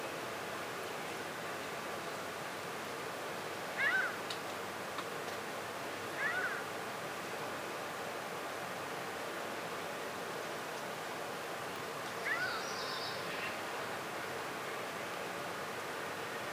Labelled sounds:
Mediterranean Gull (Ichthyaetus melanocephalus)
- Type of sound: call, flight call, nocturnal flight call
- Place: Montpellier, Hérault, Occitanie, France
- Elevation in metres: 40
- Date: 2024-03-23 03:08